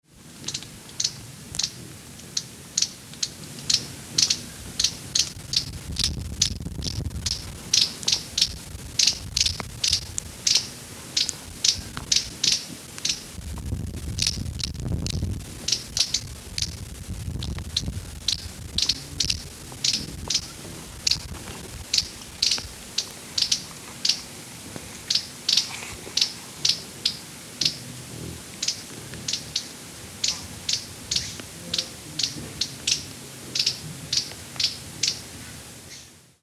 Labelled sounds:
Azara's Spinetail (Synallaxis azarae)
- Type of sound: call
- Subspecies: media
- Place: Pichincha: Tandayapa ridge 3 km SSW Tandayapa, Ecuador
- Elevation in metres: 2300
- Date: 1995-11-18 13:40